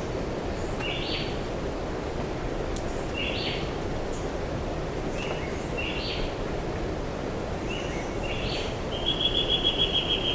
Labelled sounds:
Western Fire-eye (Pyriglena maura)